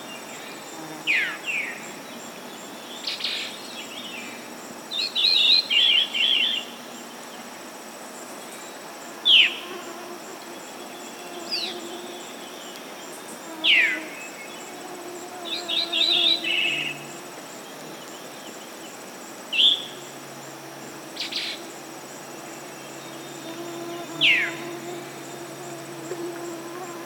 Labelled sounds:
Veery (Catharus fuscescens)